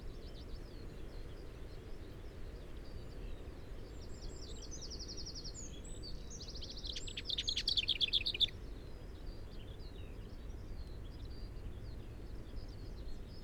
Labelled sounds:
Lesser Whitethroat (Curruca curruca)
- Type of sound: song